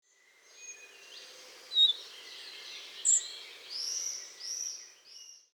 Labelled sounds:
Red-breasted Flycatcher (Ficedula parva)
- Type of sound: call
- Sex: male
- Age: adult
- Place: Borgholm Municipality, Kalmar County, Sweden
- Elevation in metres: 0
- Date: 2022-05-23 17:00
- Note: Second call usually repeated to introduce song